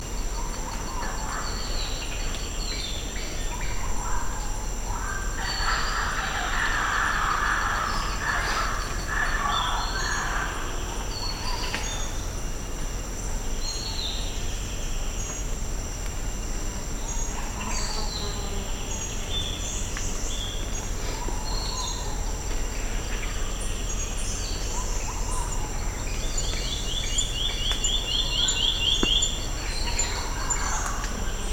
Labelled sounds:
Ruddy Pigeon (Patagioenas subvinacea)
- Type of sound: ? song
- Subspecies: bogotensis
- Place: Paragominas, PA, Brazil, Bacia
- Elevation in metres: 358
- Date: 2011-05-27 07:25